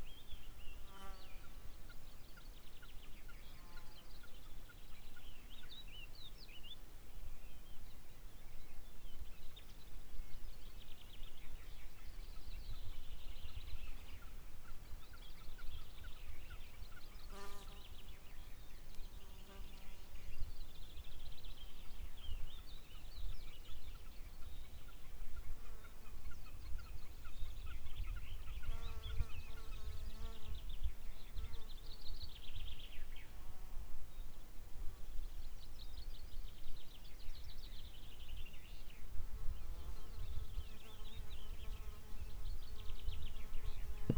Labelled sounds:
Common Snipe (Gallinago gallinago)
- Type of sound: song